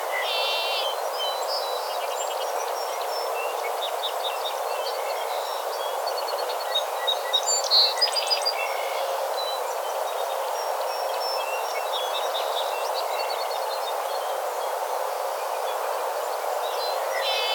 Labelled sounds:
Red-winged Blackbird (Agelaius phoeniceus)
- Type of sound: call
- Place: Hawk Rise Sanctuary (near Linden), Union County, New Jersey, United States
- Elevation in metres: 0
- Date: 2020-03-09 07:30